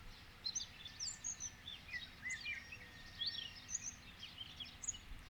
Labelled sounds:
Eurasian Golden Oriole (Oriolus oriolus)
- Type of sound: song
- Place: Al Sikak, Al Udayd, Eastern Province, Saudi Arabia
- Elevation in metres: 10
- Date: 2021-04-30 07:00